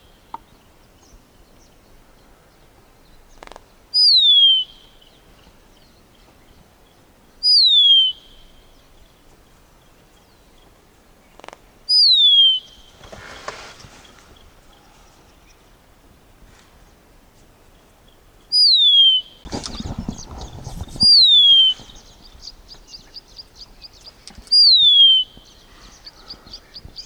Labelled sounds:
Rufous-naped Lark (Mirafra africana)
- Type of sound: call